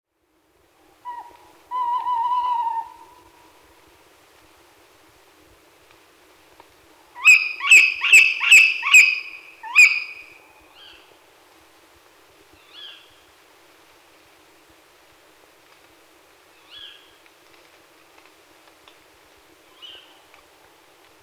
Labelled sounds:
Tawny Owl (Strix aluco)
- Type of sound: call, song
- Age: adult
- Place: Skåne, Sweden
- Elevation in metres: 150